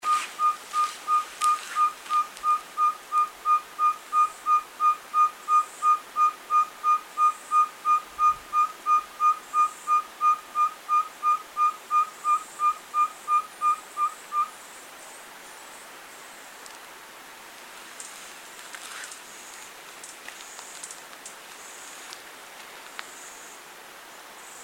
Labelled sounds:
Andean Pygmy Owl (Glaucidium jardinii)
- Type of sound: song
- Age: adult
- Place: Finca Cortaderal, Santa Rosa de Cabal, Risaralda, Colombia
- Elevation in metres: 3100
- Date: 2023-07-16 13:30